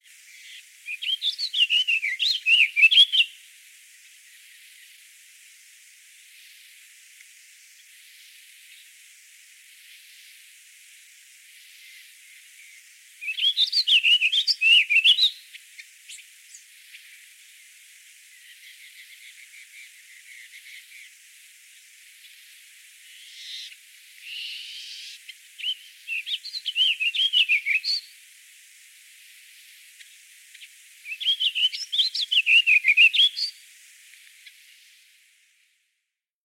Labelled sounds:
Warbling Vireo (Vireo gilvus)
- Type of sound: song
- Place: Norfolk County, Ontario, Canada
- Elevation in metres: 170